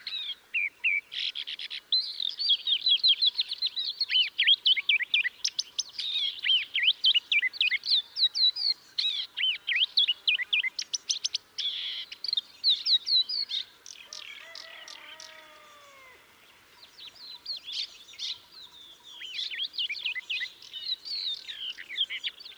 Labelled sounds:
Crested Lark (Galerida cristata)
- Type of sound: song